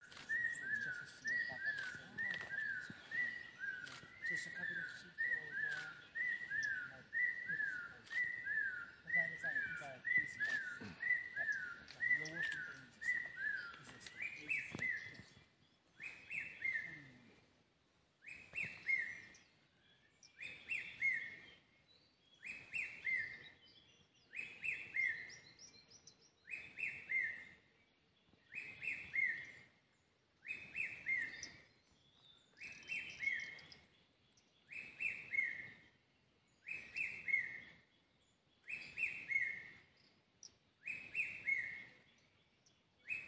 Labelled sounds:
Barred Long-tailed Cuckoo (Cercococcyx montanus)
- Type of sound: song
- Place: Magamba, west usambara, Tanzania
- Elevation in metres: 1700
- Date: 2022-12-22 18:05